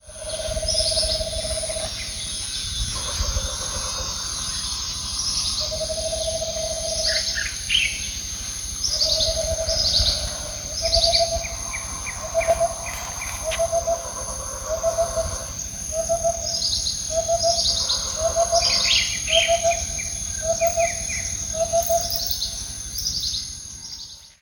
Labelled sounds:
Golden-whiskered Barbet (Psilopogon chrysopogon)
- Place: Krung Ching, Khao Luang National Park, Thailand
- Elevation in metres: 260
- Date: 2023-01-31 08:00